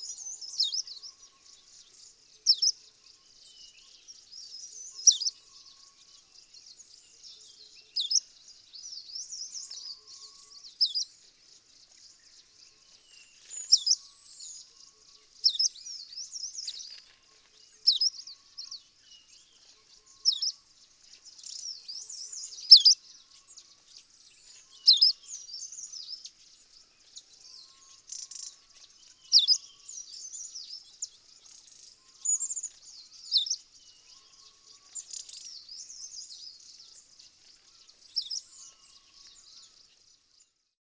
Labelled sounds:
Hume's Leaf Warbler (Phylloscopus humei)
- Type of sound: call